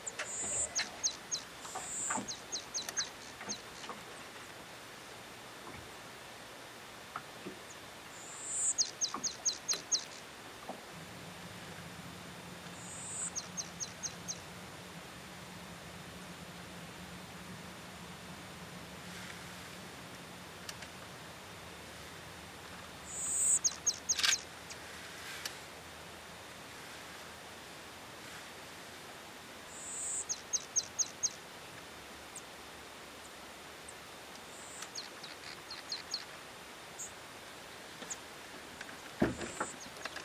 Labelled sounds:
Ash-breasted Sierra Finch (Geospizopsis plebejus)
- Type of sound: call
- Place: Abra Pampa, Cochinoca, Jujuy Province, Argentina
- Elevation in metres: 3500
- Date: 2015-07-31 11:30
- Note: Lado del camino de ingreso a Abra Pampa por el oeste